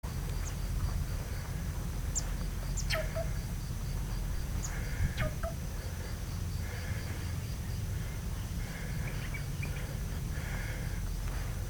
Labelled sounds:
Zitting Cisticola (Cisticola juncidis)
- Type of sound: flight call
- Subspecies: brunniceps
- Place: Puerto Galera, Oriental Mindoro, MIMAROPA, Philippines
- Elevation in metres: 340
- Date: 2016-10-25 08:00